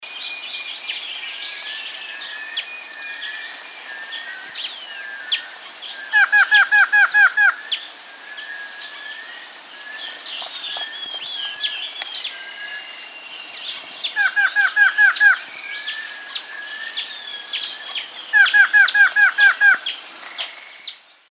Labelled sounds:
Uniform Crake (Amaurolimnas concolor)
- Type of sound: duet, song
- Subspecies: castaneus
- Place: Ubatuba, SP. Folha Seca, Brazil
- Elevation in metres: 30
- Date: 1996-09-01 06:45
- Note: Same place. Natural